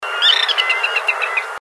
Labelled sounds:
Sora (Porzana carolina)
- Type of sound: whinny
- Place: Orland Grassland, Cook County, Illinois, United States
- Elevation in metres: 220
- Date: 2016-04-17 06:35